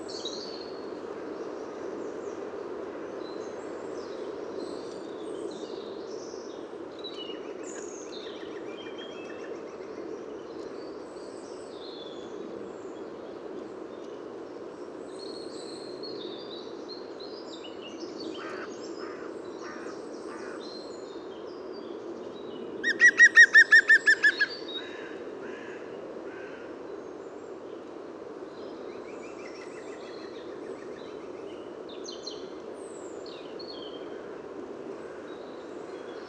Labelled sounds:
European Green Woodpecker (Picus viridis)
- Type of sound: song